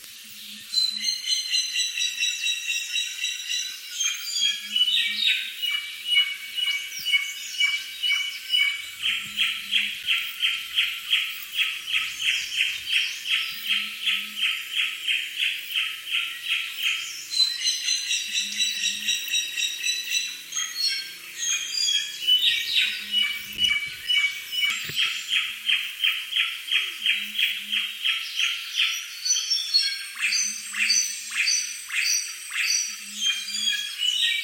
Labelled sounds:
Bare-throated Whistler (Pachycephala nudigula)
- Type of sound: song
- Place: Golo Lusang, Flores, Indonesia
- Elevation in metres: 1100
- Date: 2015-07-14 15:00